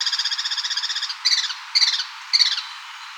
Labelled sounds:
Ash-colored Tapaculo (Myornis senilis)
- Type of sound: song
- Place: Cabañas San Isidro, Cosanga, Quijos, Napo, Ecuador
- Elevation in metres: 2100
- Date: 2002-11-19 00:00